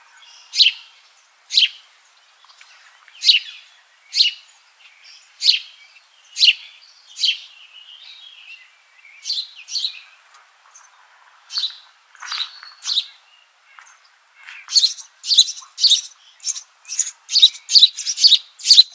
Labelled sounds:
House Sparrow (Passer domesticus)
- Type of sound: begging call, call
- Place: Drayton Plains Nature Center, Oakland County, Michigan, United States
- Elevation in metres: 280
- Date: 2018-05-25 09:30
- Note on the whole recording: Adult feeding young in a nest that was located under a roof covering a short bridge over a small river in grassy open area